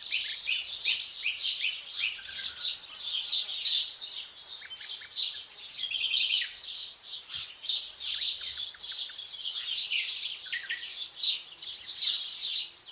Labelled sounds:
House Sparrow (Passer domesticus)